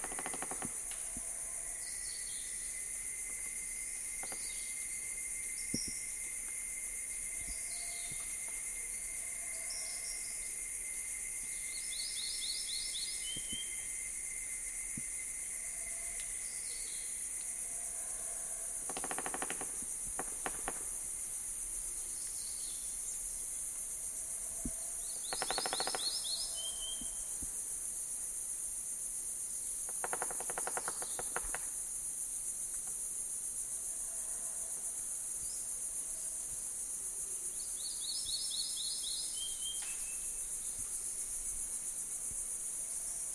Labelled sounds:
Velasquez's Woodpecker (Melanerpes santacruzi)